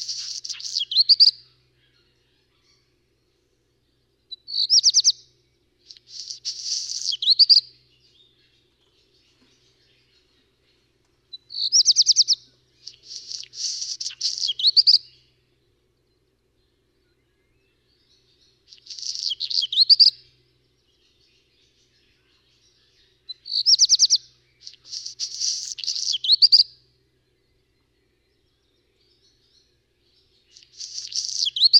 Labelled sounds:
Black Redstart (Phoenicurus ochruros)
- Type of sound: song